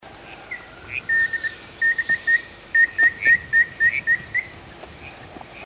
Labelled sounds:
Chestnut-naped Antpitta (Grallaria nuchalis)
- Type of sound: song
- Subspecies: obsoleta
- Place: Imbabura: Las Delicias, Cuicocha-Apuela road, Ecuador
- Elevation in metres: 2700
- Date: 2005-02-13 06:45